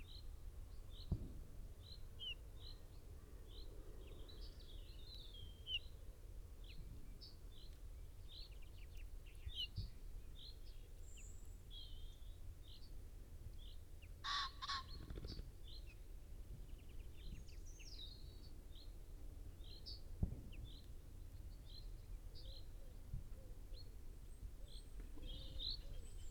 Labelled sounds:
Eurasian Bullfinch (Pyrrhula pyrrhula)
- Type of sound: call